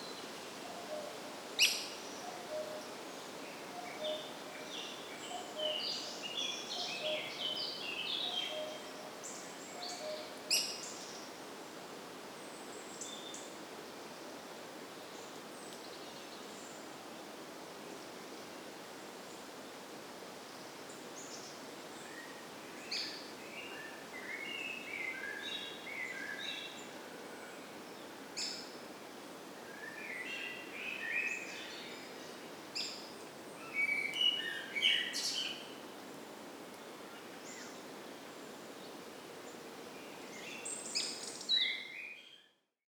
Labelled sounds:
Great Spotted Woodpecker (Dendrocopos major)
- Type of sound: call